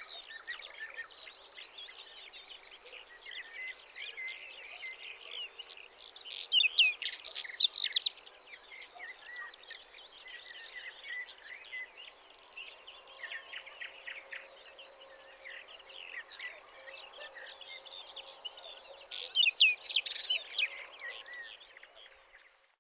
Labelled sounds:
Whinchat (Saxicola rubetra)
- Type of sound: song